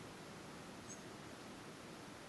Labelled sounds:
European Robin (Erithacus rubecula)
- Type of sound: nocturnal flight call
- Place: Camp de Túria (near Náquera), Valencia, Comunidad Valenciana, Spain
- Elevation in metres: 200
- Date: 2020-10-31 05:30